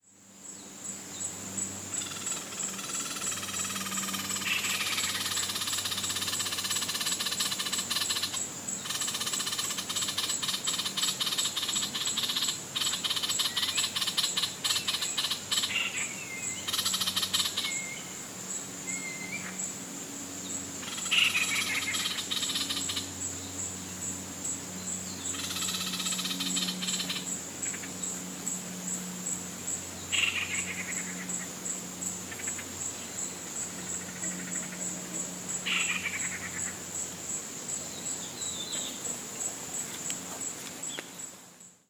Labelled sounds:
Fischer's Greenbul (Phyllastrephus fischeri)
- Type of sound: call
- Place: Arabuko-Sokoke Forest, Kilifi County, Kenya
- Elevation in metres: 20
- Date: 2017-08-26 08:30
- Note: Mixed flock, observed moving through tangled undergrowth for several minutes. Recording amplified. iPhone 5S